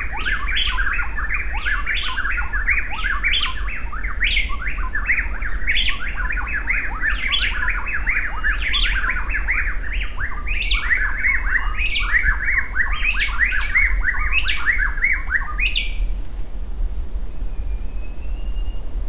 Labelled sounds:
Plain-tailed Wren (Pheugopedius euophrys)
- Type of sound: song